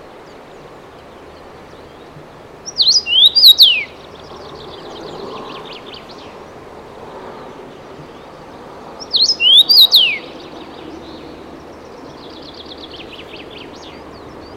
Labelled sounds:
Common Rosefinch (Carpodacus erythrinus)
- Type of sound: song